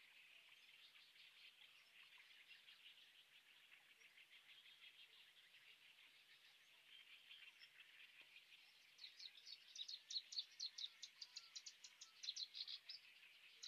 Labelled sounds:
Black-browed Reed Warbler (Acrocephalus bistrigiceps)
- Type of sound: song